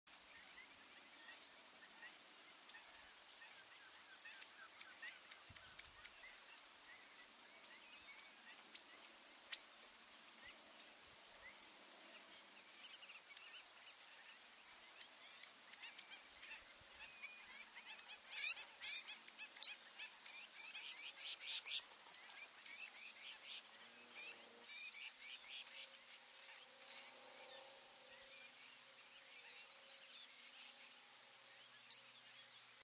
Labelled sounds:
Zitting Cisticola (Cisticola juncidis)
- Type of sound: call
- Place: brazo del este, sevilla, andalucía, Spain
- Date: 2016-03-29